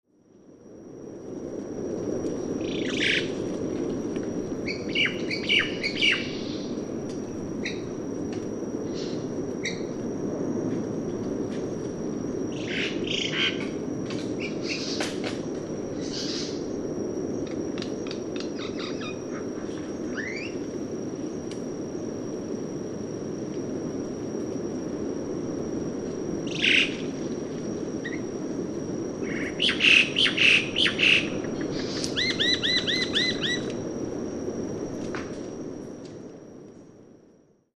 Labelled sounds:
Common Myna (Acridotheres tristis)
- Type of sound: call, song
- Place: Coastal Rainforest, Lake Te Roto area, Atiu, Cook Islands, New Zealand
- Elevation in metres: 20
- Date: 2012-08-01 08:20
- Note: Birds chattering while foraging in fruiting and flowering trees. Recording equipment: Telinga Pro 7 Stereo Dat Mic, Sound devices 702